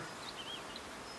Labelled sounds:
Woodlark (Lullula arborea)
- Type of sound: flight call
- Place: Hasselt, Zwartewaterland, Overijssel, Netherlands
- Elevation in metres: 0
- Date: 2020-10-02 09:30